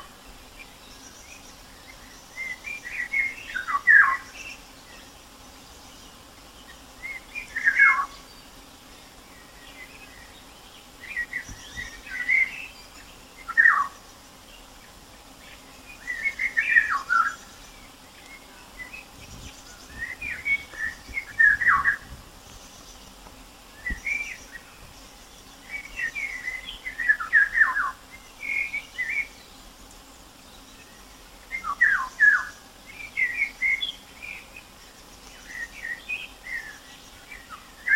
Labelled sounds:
Eurasian Golden Oriole (Oriolus oriolus)
- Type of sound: song